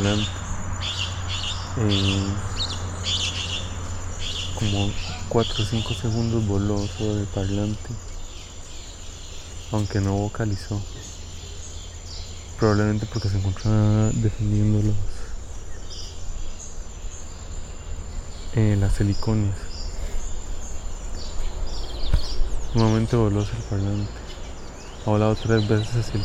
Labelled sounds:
Scaly-breasted Hummingbird (Phaeochroa cuvierii)
- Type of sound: song